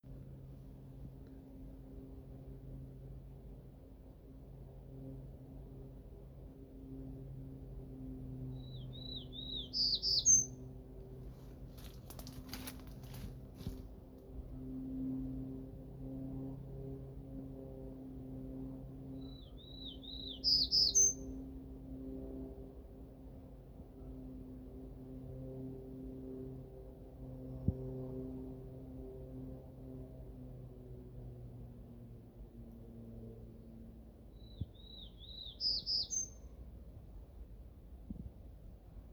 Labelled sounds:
Townsend's Warbler (Setophaga townsendi)
- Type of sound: song
- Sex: male
- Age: adult
- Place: Tofino, Alberni-Clayoquot, British Columbia, Canada
- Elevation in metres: 30
- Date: 2022-04-19 12:24
- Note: No modifcation to recording, Cedar, pine, hemlock forested area on edge of cliff shrubby salal, evergreen huckleberry understory